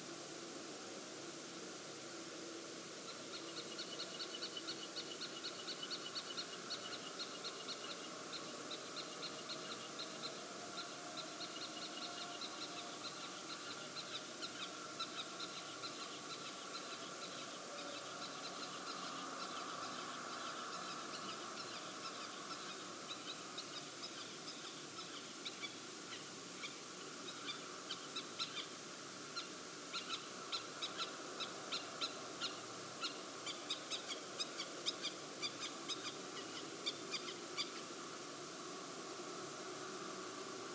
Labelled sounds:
Little Owl (Athene noctua)
- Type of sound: alarm call
- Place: La Chapelle-Vendômoise, Loir-et-Cher, Centre-Val de Loire, France
- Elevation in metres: 120
- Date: 2021-04-08 01:00
- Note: Cackling